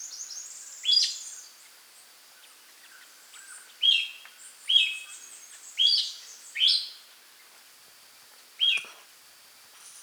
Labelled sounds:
Yellow-legged Thrush (Turdus flavipes)
- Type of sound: song